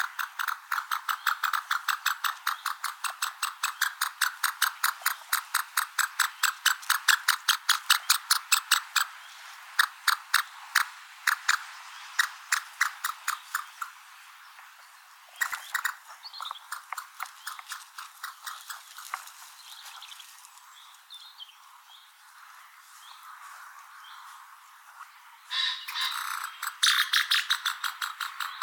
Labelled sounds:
Reeves's Pheasant (Syrmaticus reevesii)
- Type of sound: song
- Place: Auffargis, Yvelines, Île-de-France, France
- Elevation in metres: 170
- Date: 2017-03-19 09:00